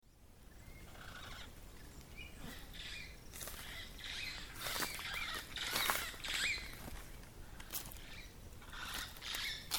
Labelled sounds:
Long-tailed Glossy Starling (Lamprotornis caudatus)
- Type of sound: call
- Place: Gonse Forest, Burkina Faso
- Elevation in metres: 280
- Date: 2010-05-22 15:30